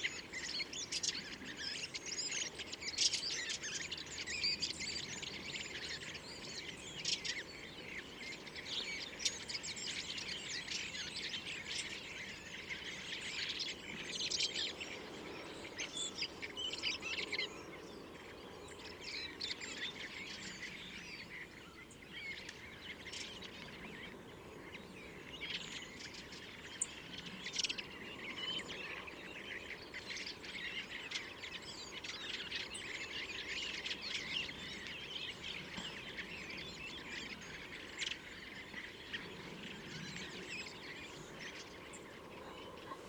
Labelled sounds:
Redwing (Turdus iliacus)